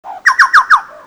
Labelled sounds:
Chucao Tapaculo (Scelorchilus rubecula)
- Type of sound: song
- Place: PN Conguillio-Laguna Captren, IX Region, Chile
- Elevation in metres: 1300
- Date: 2014-01-30 11:30